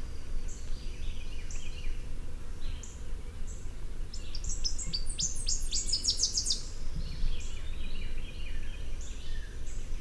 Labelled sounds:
Tennessee Warbler (Leiothlypis peregrina)
- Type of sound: song